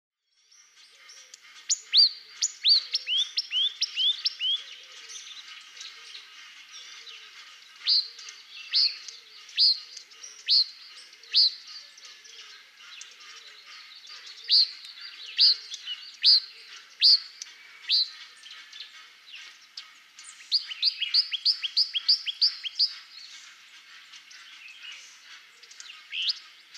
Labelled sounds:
Red-faced Cisticola (Cisticola erythrops)
- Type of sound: song
- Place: Lake Awassa, Ethiopia
- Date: 2015-12-17 8:00